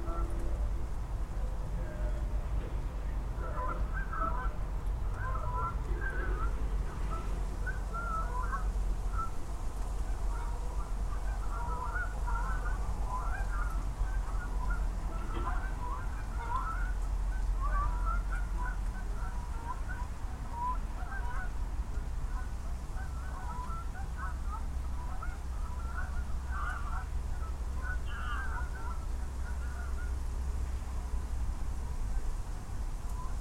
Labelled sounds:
Canada Goose (Branta canadensis)
- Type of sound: nocturnal flight call